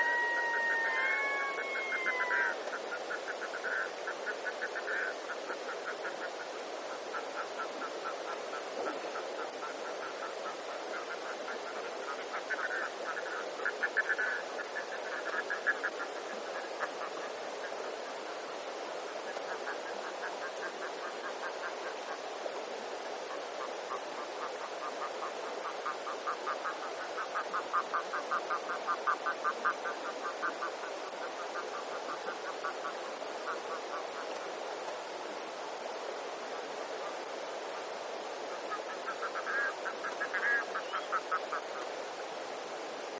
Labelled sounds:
Red-throated Loon (Gavia stellata)
- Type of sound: call